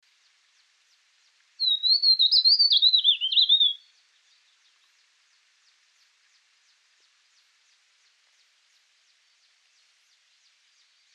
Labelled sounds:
Chinese Cupwing (Pnoepyga mutica)
- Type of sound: song
- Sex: male
- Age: adult
- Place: Hubei Province Shen Nongjia NR, China
- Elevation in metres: 2600
- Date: 2021-05-15 13:00